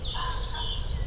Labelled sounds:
Common Pheasant (Phasianus colchicus)
- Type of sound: call, song
- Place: Karlsruhe (near Eggenstein-Leopoldshafen), Karlsruhe, Baden-Württemberg, Germany
- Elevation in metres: 100
- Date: 2016-03-25 06:30
- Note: this is part of XC309990